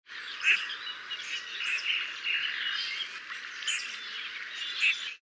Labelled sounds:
Red-crested Pochard (Netta rufina)
- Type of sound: call
- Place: Villars-les-Dombes, Ain, Rhône-Alpes, France
- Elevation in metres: 280
- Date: 2011-05-17